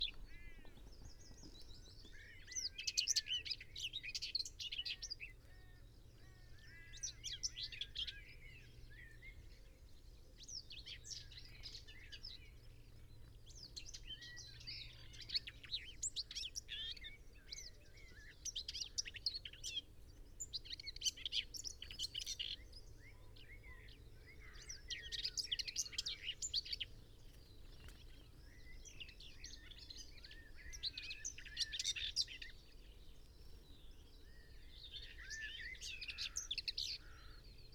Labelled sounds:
Lesser Whitethroat (Curruca curruca)
- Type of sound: song
- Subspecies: curruca
- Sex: male
- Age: adult
- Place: Ryedale District (near Helperthorpe), North Yorkshire, England, United Kingdom
- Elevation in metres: 80
- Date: 2020-05-02 06:51